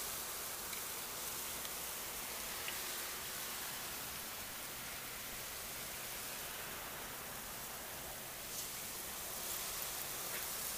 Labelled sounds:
Pyrrhuloxia (Cardinalis sinuatus)
- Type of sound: call